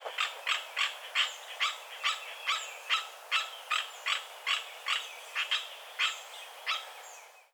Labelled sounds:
North American Green Treefrog (Dryophytes cinereus)
- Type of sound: advertisement call, territorial call
- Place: Mandarin Park, Jacksonville, Duval, Florida, United States
- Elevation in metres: 0
- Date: 2010-05-24 09:00